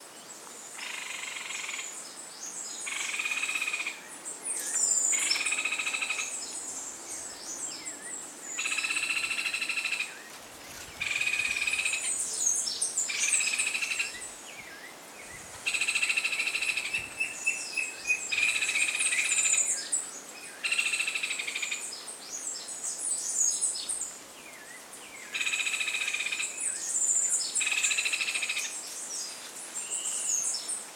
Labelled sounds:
Red-crowned Woodpecker (Melanerpes rubricapillus)
- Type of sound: call
- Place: near Arnos Vale, Western Tobago, Trinidad & Tobago
- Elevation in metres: 30
- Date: 2013-05-10 12:00